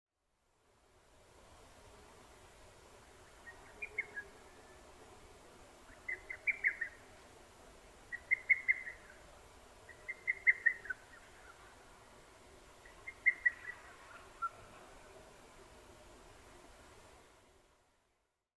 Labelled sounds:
Lesser Cuckoo (Cuculus poliocephalus)
- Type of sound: song
- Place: Tianlin Community, Shanghai, China
- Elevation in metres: 10
- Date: 2022-05-17 02:30